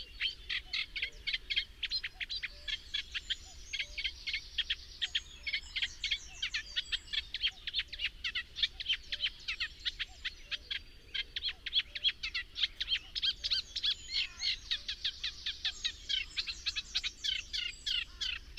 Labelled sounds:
Eurasian Reed Warbler (Acrocephalus scirpaceus)
- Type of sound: song